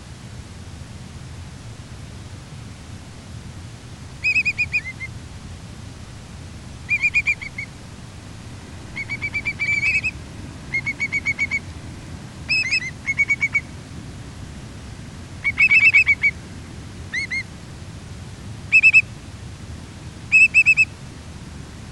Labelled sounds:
Eurasian Whimbrel (Numenius phaeopus)
- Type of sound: nocturnal flight call